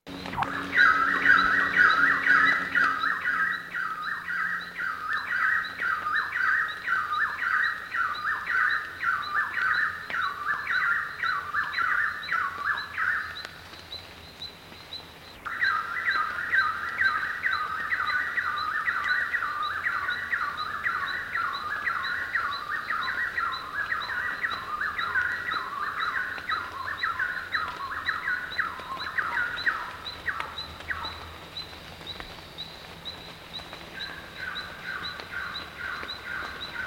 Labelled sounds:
Chestnut Wood Quail (Odontophorus hyperythrus)
- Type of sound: song
- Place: Reserva privada Yotoco, Yotoco, Valle del Cauca, Colombia
- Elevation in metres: 1400
- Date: 2003-02-11